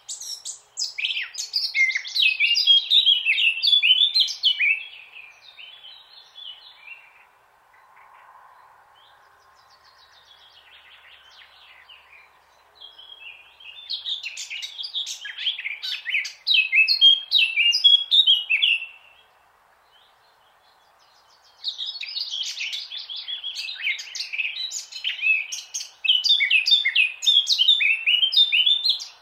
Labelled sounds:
Eurasian Blackcap (Sylvia atricapilla)
- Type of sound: song